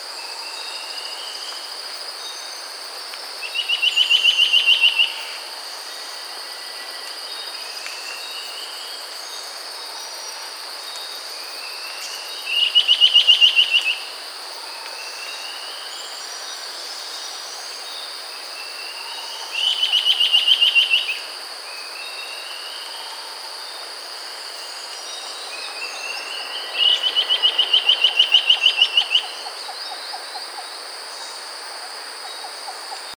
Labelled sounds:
Large Woodshrike (Tephrodornis virgatus)
- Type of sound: song